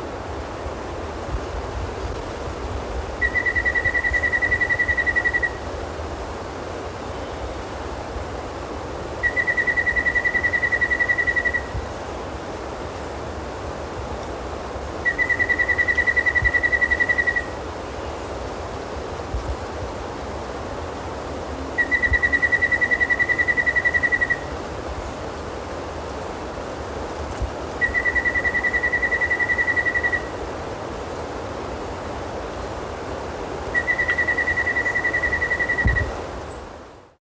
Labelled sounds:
Chestnut Antpitta (Grallaria blakei)
- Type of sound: song